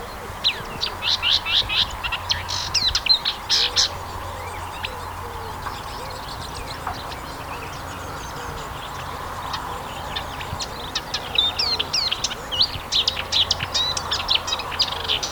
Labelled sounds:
Marsh Warbler (Acrocephalus palustris)
- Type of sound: song
- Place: Gedser, Kroghage, Denmark
- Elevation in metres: 4
- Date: 2014-06-25 06:40